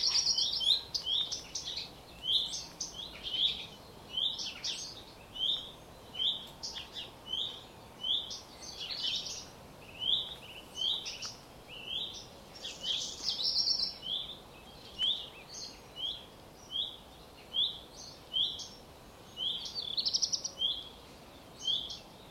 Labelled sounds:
Common Redstart (Phoenicurus phoenicurus)